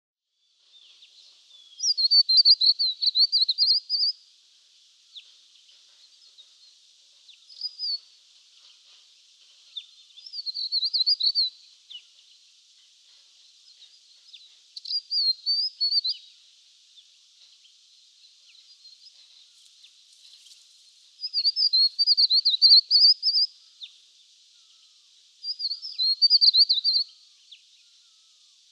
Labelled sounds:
Verditer Flycatcher (Eumyias thalassinus)
- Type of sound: song
- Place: Eagle Nest, Lama camp area, Arrunachal Pradesh, India
- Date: 2018-04-03 16:00